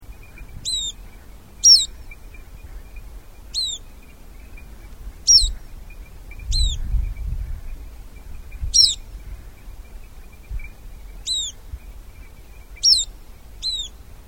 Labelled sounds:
Black-throated Thistletail (Asthenes harterti)
- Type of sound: call
- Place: Siberia, Santa Cruz, Bolivia
- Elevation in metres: 2300
- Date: 1996-10-20
- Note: Two birds, pres. a pair. At between 2200 and 2500 m